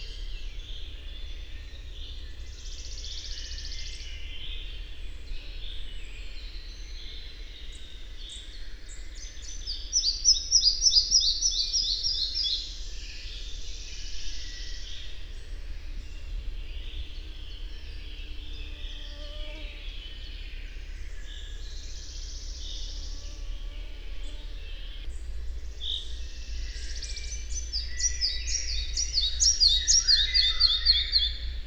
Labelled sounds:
Red-breasted Flycatcher (Ficedula parva)
- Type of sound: song